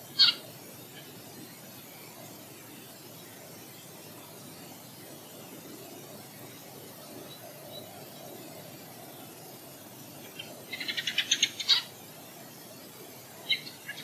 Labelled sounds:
Eurasian Tree Sparrow (Passer montanus)